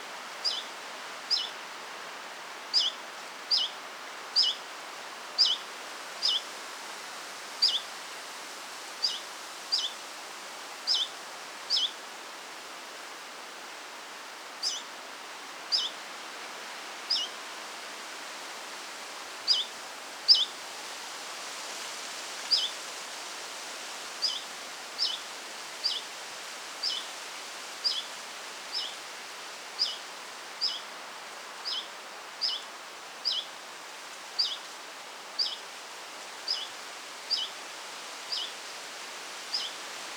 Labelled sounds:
Common Chiffchaff (Phylloscopus collybita)
- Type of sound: sweeoo call